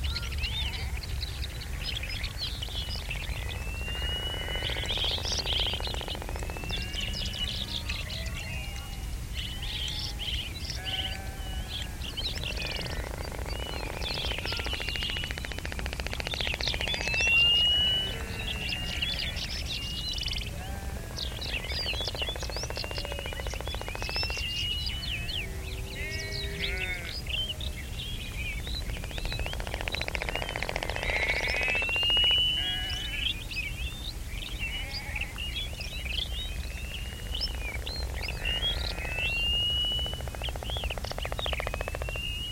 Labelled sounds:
Eastern Clapper Lark (Mirafra fasciolata)
- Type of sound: flight call